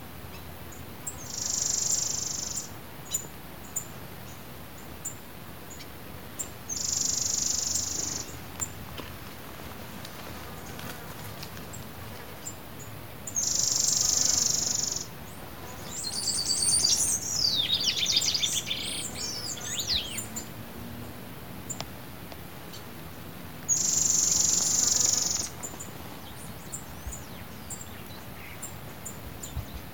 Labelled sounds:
White-sided Flowerpiercer (Diglossa albilatera)
- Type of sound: song
- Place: San Sebastián de La Castellana, municipio El Retiro, departamento de Antioquia, Colombia
- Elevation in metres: 2800
- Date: 2018-11-12 09:30